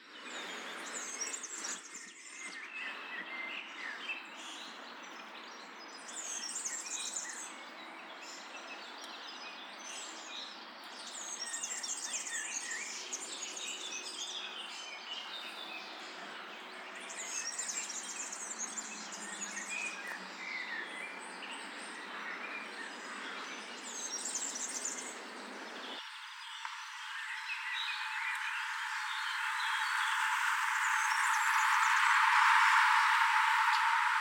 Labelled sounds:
European Serin (Serinus serinus)
- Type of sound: call
- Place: Bobingen / Schwettinger -in Bayern, Germany
- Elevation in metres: 516
- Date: 2020-06-24 06:00